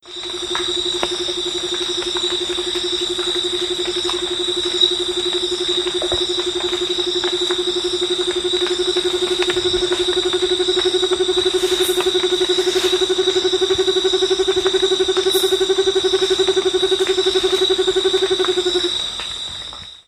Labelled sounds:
White-fronted Scops Owl (Otus sagittatus)
- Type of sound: call
- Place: Johor (near Mersing), Johor, Malaysia
- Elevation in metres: 0
- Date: 2017-06-16 06:30